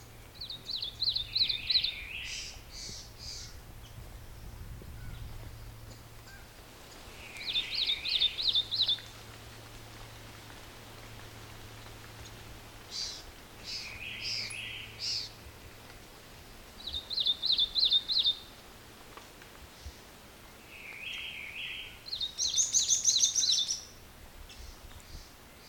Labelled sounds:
Rufous-crowned Greenlet (Hylophilus poicilotis)
- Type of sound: call, song
- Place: Santo André, Santo André, State of São Paulo, Brazil
- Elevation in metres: 900
- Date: 2022-09-23 08:00